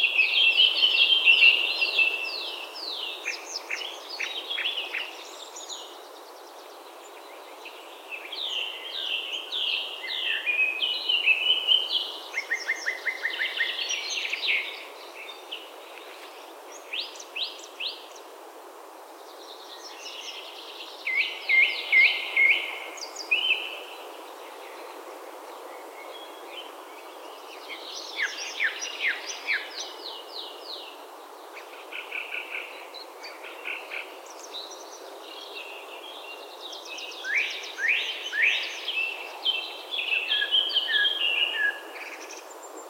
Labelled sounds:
Song Thrush (Turdus philomelos)
- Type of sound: song